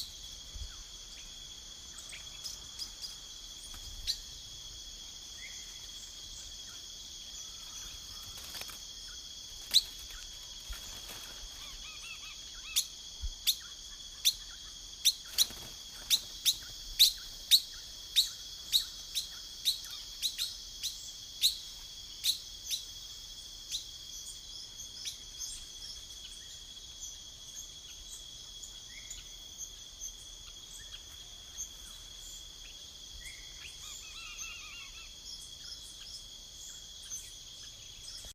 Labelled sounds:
Melodious Blackbird (Dives dives)
- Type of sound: call